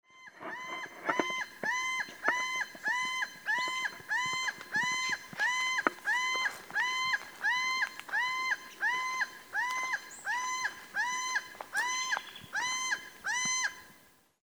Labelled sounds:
Laughing Falcon (Herpetotheres cachinnans)
- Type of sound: call
- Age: adult
- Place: Reserva Natural La Ceiba (Zapotillo - Loja) Balsa Real, Ecuador
- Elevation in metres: 460
- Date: 2019-03-15 10:30